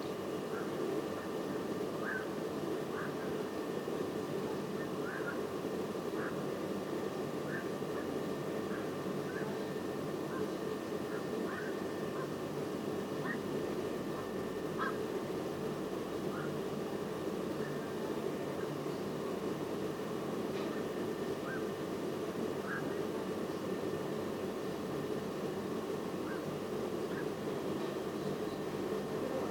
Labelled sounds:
Black-crowned Night Heron (Nycticorax nycticorax)
- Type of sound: nocturnal flight call